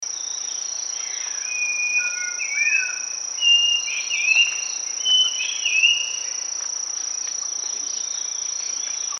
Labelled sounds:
Plaintive Cuckoo (Cacomantis merulinus)
- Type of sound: song
- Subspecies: querulus
- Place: Digboi Oilfields, Assam, India
- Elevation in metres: 180
- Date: 2013-04-05 09:20